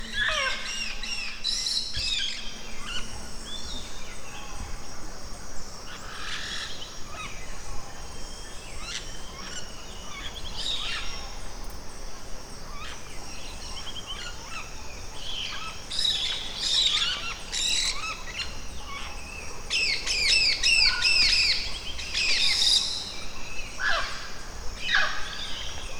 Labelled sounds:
White-bellied Parrot (Pionites leucogaster)
- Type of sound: call
- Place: Manu Wildlife Centre, Madre de Dios, Peru
- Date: 2006-08-07 06:40
- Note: track T946. Habitat: Terra firme. Weather: Clear. Perch height: 30m. Distance to observer: 40m. Id-ed by: Sight. Sex of main vocalizer: ?. Number vocalizing: 3+